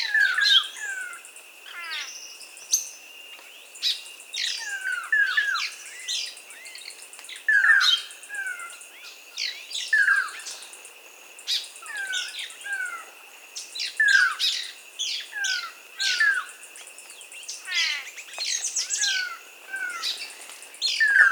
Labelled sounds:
Lance-tailed Manakin (Chiroxiphia lanceolata)